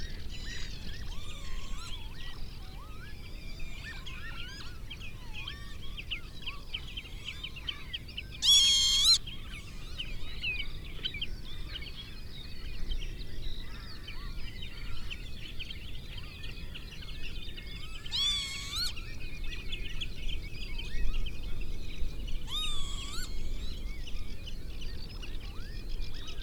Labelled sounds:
Northern Lapwing (Vanellus vanellus)